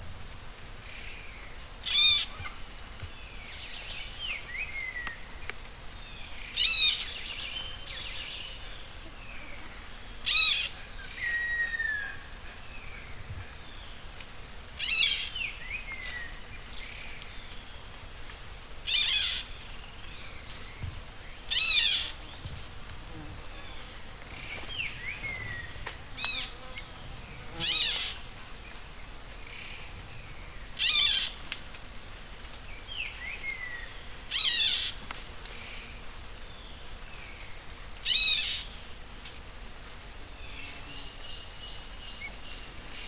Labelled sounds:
Amazonian Streaked Antwren (Myrmotherula multostriata)
- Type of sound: call
- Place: Carajás, Salobo area, Pará, Brazil
- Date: 2005-01-19 13:00
- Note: ID certainty 100%. (Archiv. tape 356 side A track 25 seq. C)